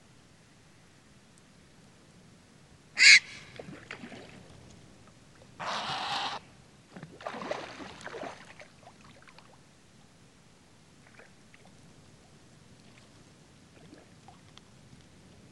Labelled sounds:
Grey Heron (Ardea cinerea)
- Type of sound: nocturnal flight call
- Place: Barleycove, County Cork, Ireland
- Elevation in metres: 0
- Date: 2022-07-25 02:00